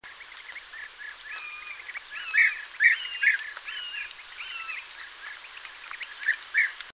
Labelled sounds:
European Bee-eater (Merops apiaster)
- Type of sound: flight call
- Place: Gmina Rząśnik (near Wincentowo), Wyszków County, Masovian Voivodeship, Poland
- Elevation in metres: 90
- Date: 2014-07-20 15:00
- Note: young from the burrow, and adult landing in to